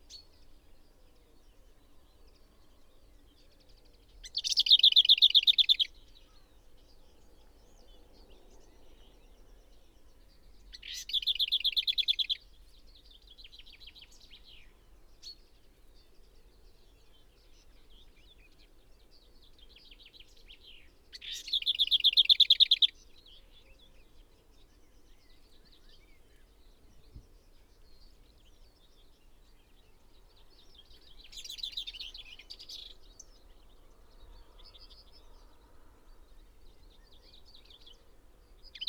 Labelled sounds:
Lesser Whitethroat (Curruca curruca)
- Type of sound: song